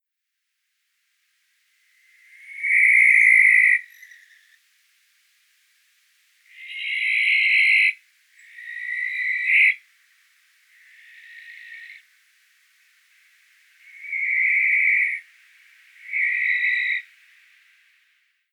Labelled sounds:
Western Barn Owl (Tyto alba)
- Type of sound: call
- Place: Klerksdorp, Southern DC, North West, South Africa
- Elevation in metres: 1400
- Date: 2019-06-07 06:30
- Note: Bird calling from stand of bluegums